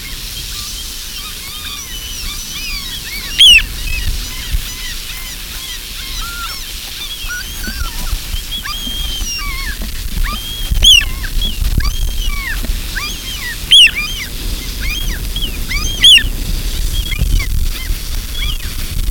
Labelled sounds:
Little Ringed Plover (Charadrius dubius)
- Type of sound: Call